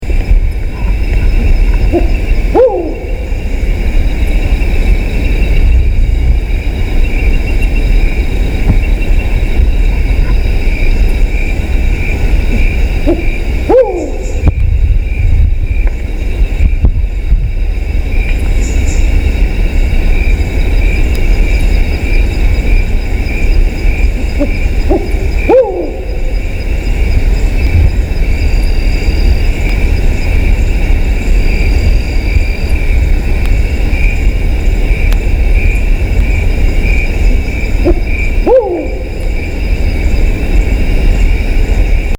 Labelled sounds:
Black-banded Owl (Strix huhula)
- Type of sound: call
- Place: Parque Provincial Cruce Caballero, Argentina
- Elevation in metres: 650
- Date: 2010-11-14 20:00
- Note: Recording not modified. Primary forest. Adult near active nest. Corresponds to Fig 2C of Bodrati A, Cockle KL (2013) Distribution, nesting, and vocalizations of the Black-banded Owl (Ciccaba huhula albomarginata) in Argentina. Ornitologia Neotropical 24:169-182